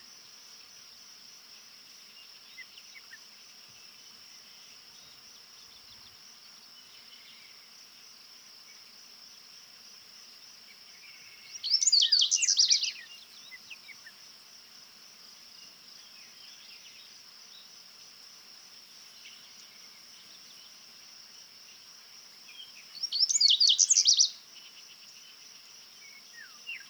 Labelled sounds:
Lazuli Bunting (Passerina amoena)
- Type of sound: song